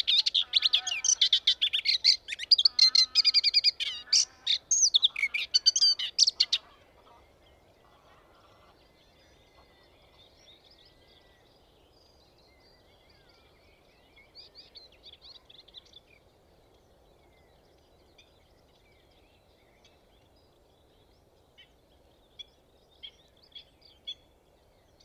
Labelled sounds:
Moustached Warbler (Acrocephalus melanopogon)
- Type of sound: song